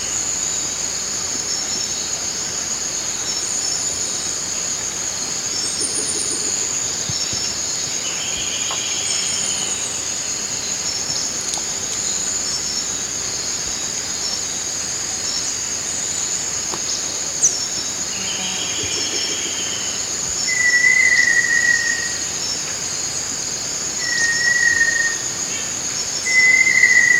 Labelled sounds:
Little Tinamou (Crypturellus soui)
- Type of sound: song